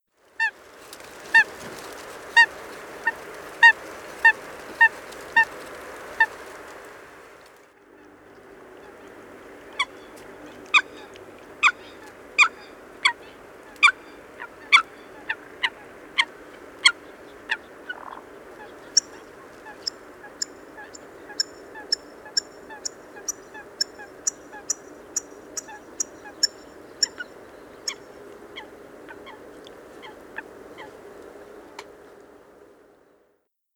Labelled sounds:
Eurasian Coot (Fulica atra)
- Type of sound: call
- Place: Chiaro di Montalto, Nogara, Verona, Veneto, Italy
- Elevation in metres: 10
- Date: 2012-04-07 09:30